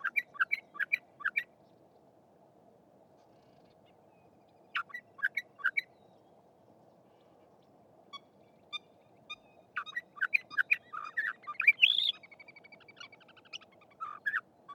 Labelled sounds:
Lesser Swamp Warbler (Acrocephalus gracilirostris)
- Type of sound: song